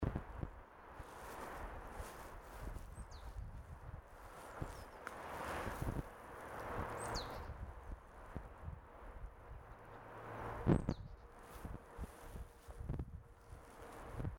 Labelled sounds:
Marsh Tit (Poecile palustris)
- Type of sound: call
- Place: Poznań, Poznań, wielkopolskie, Poland
- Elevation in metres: 70
- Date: 2020-02-21 16:00